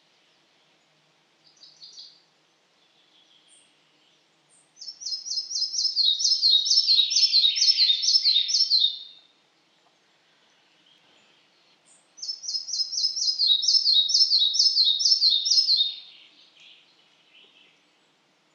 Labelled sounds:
Red-breasted Flycatcher (Ficedula parva)
- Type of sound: song